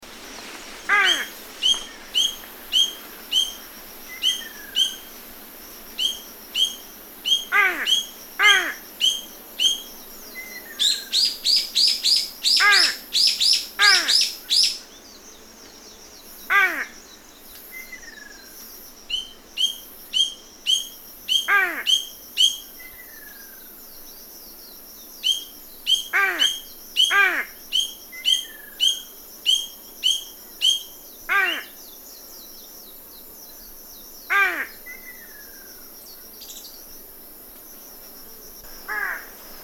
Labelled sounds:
Large-billed Crow (Corvus macrorhynchos)
- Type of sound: call
- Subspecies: connectens
- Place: Ishigaki (2), Okinawa Prefecture, Japan
- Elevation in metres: 10
- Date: 2013-06-11 15:05